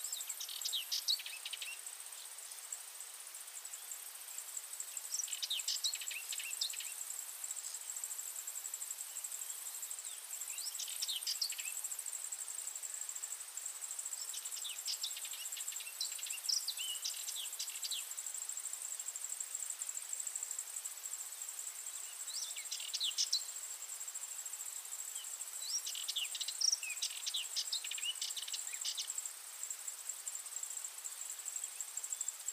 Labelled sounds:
Sardinian Warbler (Curruca melanocephala)